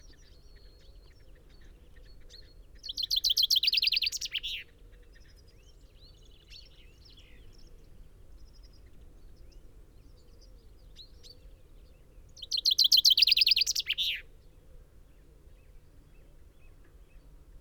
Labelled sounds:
Common Chaffinch (Fringilla coelebs)
- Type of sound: call, song
- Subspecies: coelebs
- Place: Ryedale District (near Helperthorpe), North Yorkshire, England, United Kingdom
- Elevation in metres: 80
- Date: 2021-02-27 07:34